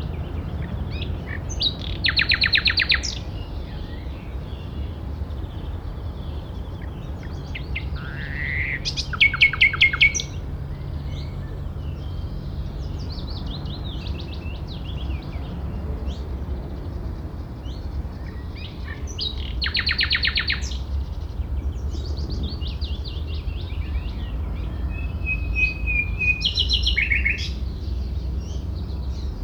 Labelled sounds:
Common Nightingale (Luscinia megarhynchos)
- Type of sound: song